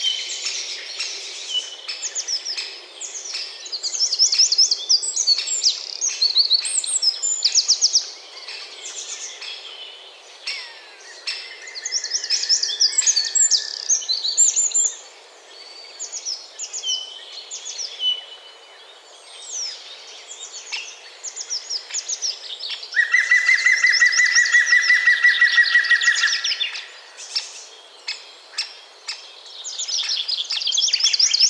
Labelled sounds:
European Green Woodpecker (Picus viridis)
- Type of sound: song